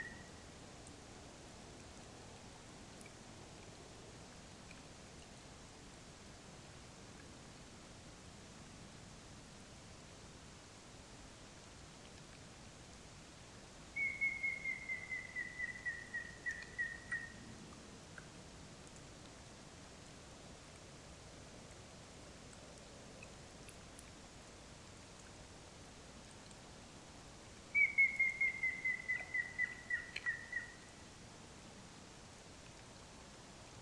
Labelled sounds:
Grey-headed Woodpecker (Picus canus)
- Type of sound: song